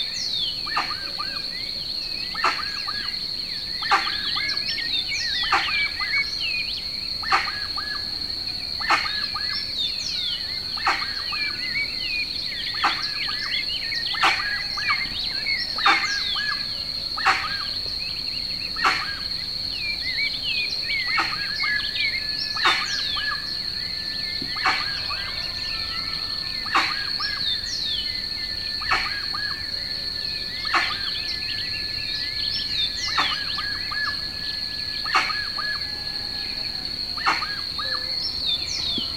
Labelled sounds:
Yungas Guan (Penelope bridgesi)
- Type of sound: call